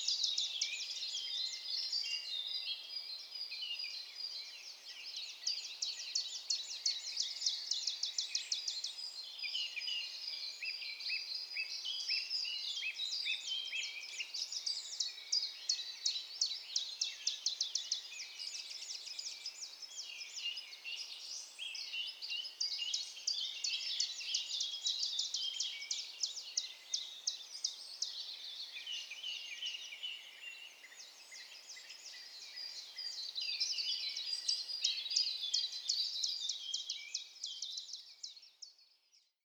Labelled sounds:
Common Chiffchaff (Phylloscopus collybita)